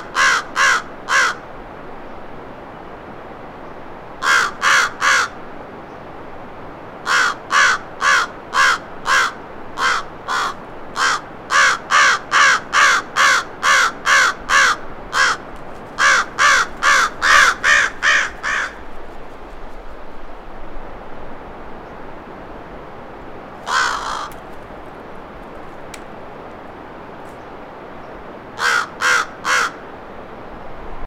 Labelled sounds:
American Crow (Corvus brachyrhynchos)
- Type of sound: call